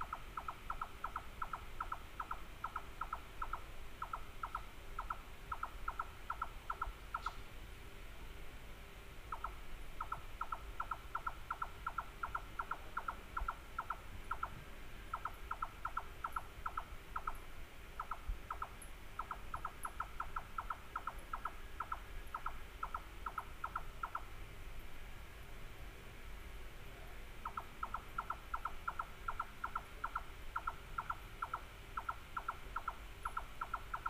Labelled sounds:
Red-necked Nightjar (Caprimulgus ruficollis)
- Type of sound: song